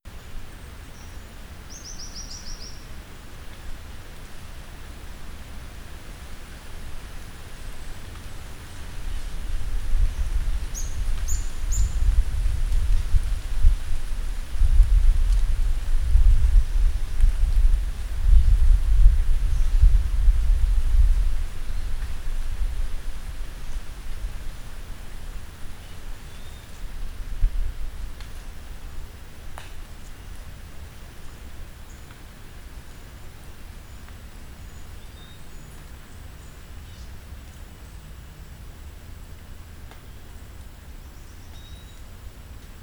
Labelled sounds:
White-browed Gnatcatcher (Polioptila bilineata)
- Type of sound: call, song
- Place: Pipeline Road, Soberania National Park, Panama
- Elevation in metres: 70
- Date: 2017-03-03 08:05
- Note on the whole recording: Both this species' song, which is a series of airy, thin, upslurring, falling elements. (e.g., 0:02, 1:22, 1:33, 1:44) and its call, which is a catlike "eeeu" (e.g., 0:18, 0:25, 0:36, 0:43, 0:54), are included in this recording